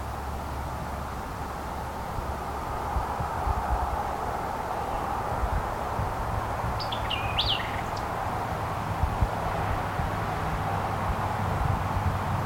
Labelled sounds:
White-eyed Vireo (Vireo griseus)
- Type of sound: song